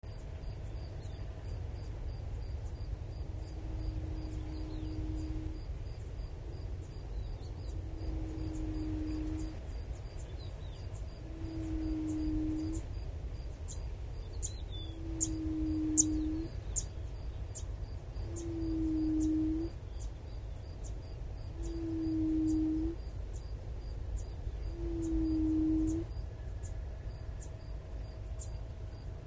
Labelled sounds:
Common Buttonquail (Turnix sylvaticus)
- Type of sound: song
- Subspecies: sylvaticus
- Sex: female
- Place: sidi moussa-oualidia, el jadida, marruecos, Morocco
- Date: 2017-06-23
- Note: Sesión 14 de canto de una hembra. En esta ocasión sólo conseguí grabar de cerca uno de los ejemplares y no los dos. Volví a repetir localidad en la parcela donde grabé el día 21 de junio pues se dio la peculiar circunstancia de que había dos hembras de torillo cantando a la vez pues sus territorios eran anexos. Coloqué dos grabadoras intentando que cada uno de los aparatos coincidieran cerca del cantadero de cada uno de los ejemplares. Por desgracia hay motores de gasolina cercanos que los lugareños utilizan para accionar bombas de agua con las que regar sus parcelas de cultivo, pero el audio tiene el suficiente interés ornitológico como para subirlo a la web aun con un fuerte filtraje el cual, por otra parte, no parece afectar al canto demasiado debido a su concreto rango de frecuencia sonora. El torillo andaluz tiene una interesante inversión en los papeles sexuales poco frecuente en las aves, ya que la hembra, que es más colorida y casi un tercio mayor que el macho, canta y defiende el territorio mientras que él es quien incuba y cuida de los polluelos